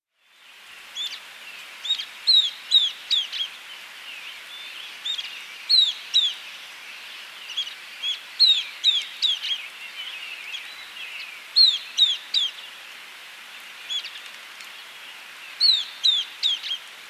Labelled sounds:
Southern Beardless Tyrannulet (Camptostoma obsoletum)
- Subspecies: maranonicum